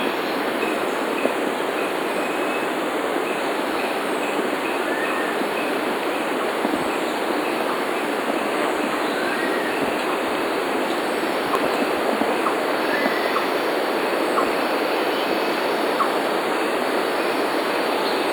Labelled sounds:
Black Eagle (Ictinaetus malaiensis)
- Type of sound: flight call
- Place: Gunung Gede National Park, Java, Indonesia
- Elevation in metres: 1700
- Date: 1996-04-04
- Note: Calls of a distant bird, at 0:05, 0:09 & 0:13 ; filtered out some high- and low-frequency noise